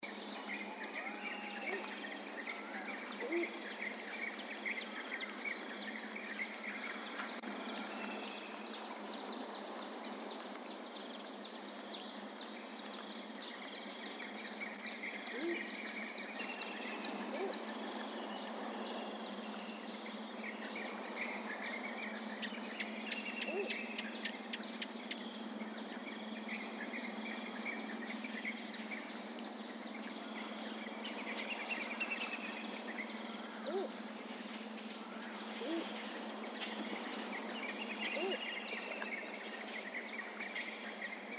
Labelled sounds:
Spotted Wood Owl (Strix seloputo)
- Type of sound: song
- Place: Ko Phra Thong Island Nature Resort, Thailand
- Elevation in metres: 10
- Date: 2016-02-18 06:30